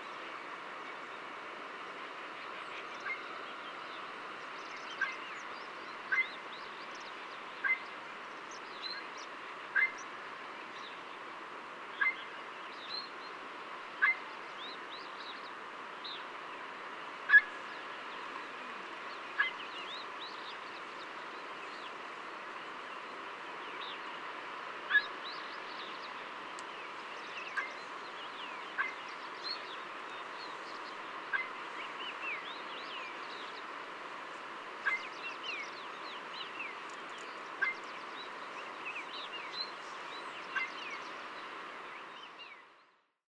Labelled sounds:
Tibetan Eared Pheasant (Crossoptilon harmani)
- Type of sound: call